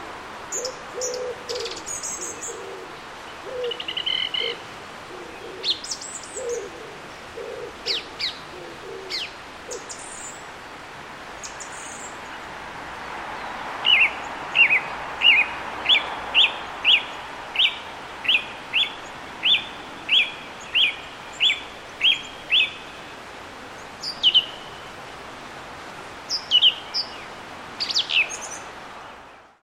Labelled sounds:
Song Thrush (Turdus philomelos)
- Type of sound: song